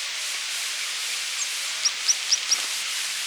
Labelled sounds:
Spectacled Tyrant (Hymenops perspicillatus)
- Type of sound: chasing call
- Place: Fazenda Rio Negro, Rio Negro, Aquidauana, Mato Grosso do Sul, Brazil
- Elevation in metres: 115
- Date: 1999-06-01 7:25
- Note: DCB 256-8A, one short note followed by four notes by Arundinicola leucocephala, during chasing flight. A female-plumage Hymenops was chasing Arundinicola at a border of a marsh